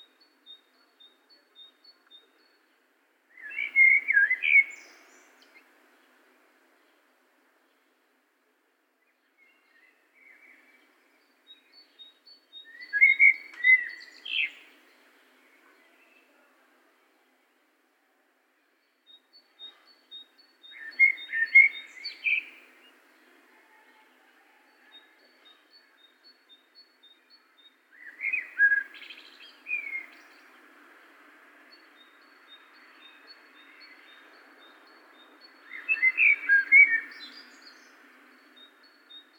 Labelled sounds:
Common Blackbird (Turdus merula)